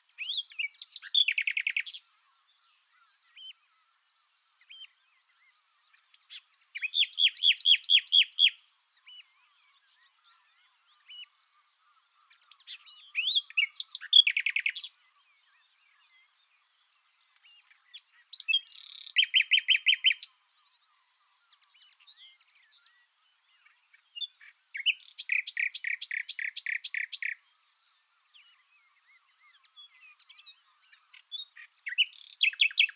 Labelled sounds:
Common Nightingale (Luscinia megarhynchos)
- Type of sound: song